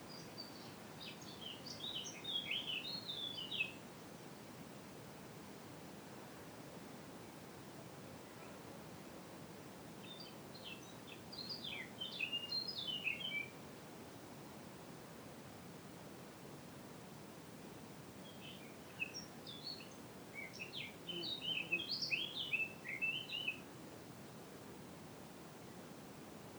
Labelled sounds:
Eurasian Blackcap (Sylvia atricapilla)